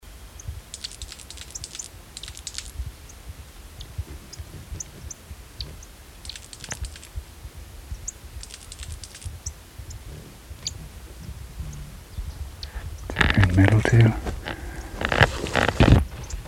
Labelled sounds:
Tyrian Metaltail (Metallura tyrianthina)
- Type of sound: call
- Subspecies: districta
- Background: Anisognathus melanogenys (calls), Zonotrichia capensis (call), Synallaxis fuscorufa (song), Catamenia homochroa (call)
- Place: Cesar/Magdalena: 5 km NNW Nabusimake, Sierra Nevada de Santa Marta, Colombia
- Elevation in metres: 2800
- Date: 2007-02-19 06:35
- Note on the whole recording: Treeline scrub. Krabbe (2008) cut 4. Tape reference: B 305-317